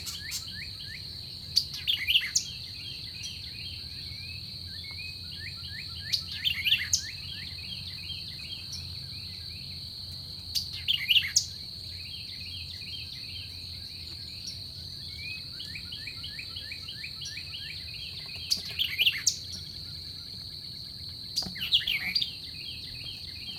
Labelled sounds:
White-eyed Vireo (Vireo griseus)
- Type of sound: call, song
- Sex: male
- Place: 4 (near Mansfield), Red River Parish, Louisiana. RRNWR. Yates, United States
- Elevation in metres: 40
- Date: 2014-05-17 07:48
- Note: 2 scold notes, then Typical song